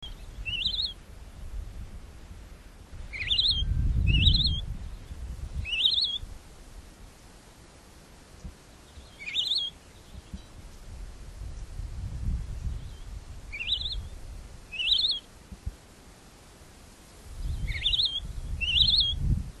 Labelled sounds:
Yellow-throated Longclaw (Macronyx croceus)
- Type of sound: song
- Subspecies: croceus
- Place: Nairobi National Park, Kenya
- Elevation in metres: 1640
- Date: 2011-01-23 10:00